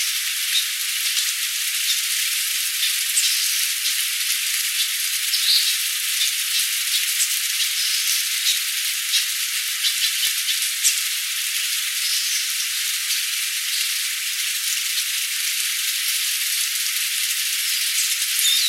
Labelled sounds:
Black-headed Siskin (Spinus notatus)
- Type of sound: call